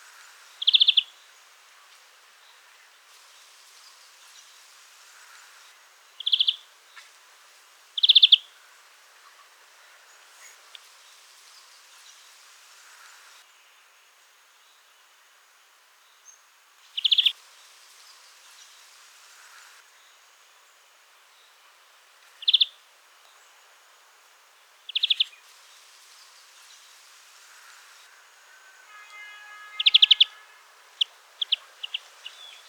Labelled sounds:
European Greenfinch (Chloris chloris)
- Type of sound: call